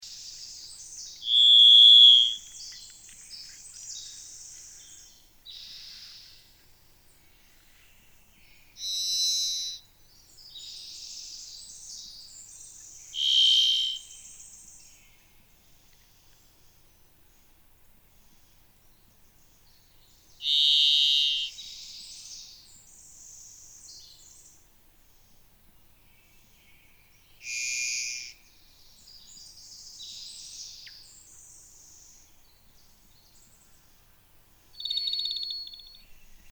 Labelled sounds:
Varied Thrush (Ixoreus naevius)
- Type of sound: song
- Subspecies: naevius
- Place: Cougar Mountain Regional Wildland Park, King Co., Washington, United States
- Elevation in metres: 430
- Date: 2011-04-20 08:20